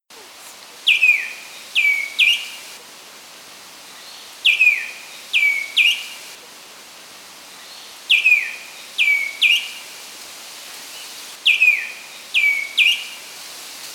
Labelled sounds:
African Emerald Cuckoo (Chrysococcyx cupreus)
- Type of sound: song
- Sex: male
- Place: Kareedouw, Western District, Eastern Cape, South Africa
- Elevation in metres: 550
- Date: 2015-11-03 07:30
- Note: Male calling loudly from the canopy of forest